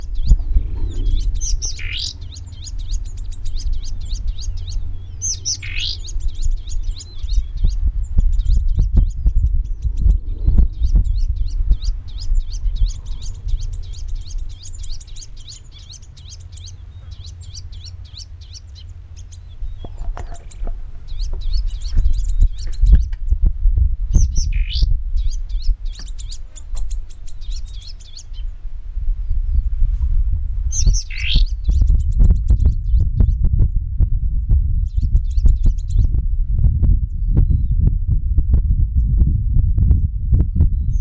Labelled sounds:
Rattling Cisticola (Cisticola chiniana)
- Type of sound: masl approx call
- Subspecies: ukamba
- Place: Nairobi National Park, Kenya
- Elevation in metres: 1540
- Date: 2023-04-01 10:00